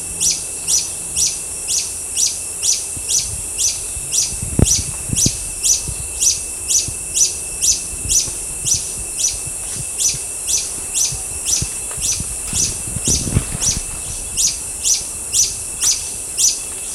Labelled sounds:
Long-billed Hermit (Phaethornis longirostris)
- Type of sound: song